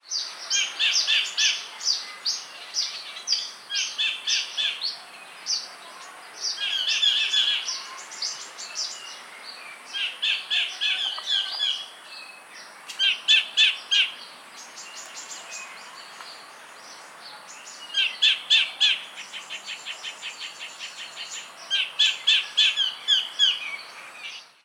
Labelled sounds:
Collared Kingfisher (Todiramphus chloris)
- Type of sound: call
- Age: adult
- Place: Kota Kinabalu District (near Kota Kinabalu), Bahagian Pantai Barat, Sabah, Malaysia
- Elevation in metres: 0
- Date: 2023-02-06 17:20
- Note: pair, water channel in park